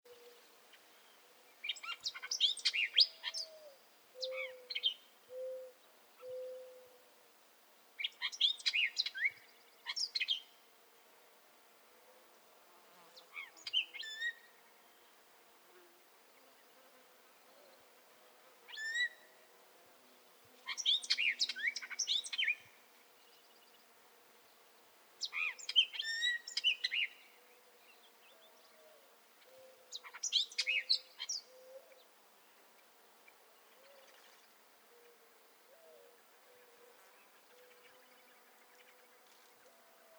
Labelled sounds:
Hooded Oriole (Icterus cucullatus)
- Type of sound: call, song
- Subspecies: nelsoni
- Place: East Turkey Creek outflow, Chiricahua Mountains, Cochise County, Arizona, United States
- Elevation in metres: 1300
- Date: 2010-05-13 08:00
- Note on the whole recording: one-year-old male song including much appropriation; 2nd recording of this individual